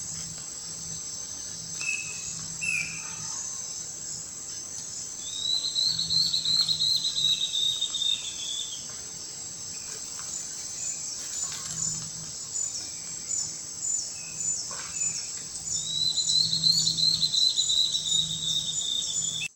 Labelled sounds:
Spotted Antbird (Hylophylax naevioides)
- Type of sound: song